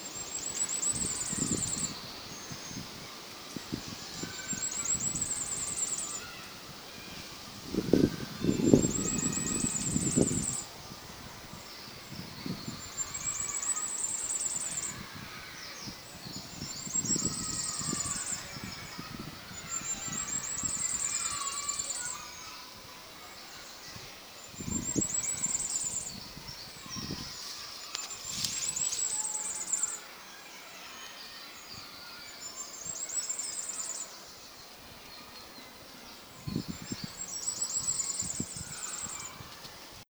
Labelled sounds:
Common Firecrest (Regulus ignicapilla)
- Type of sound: song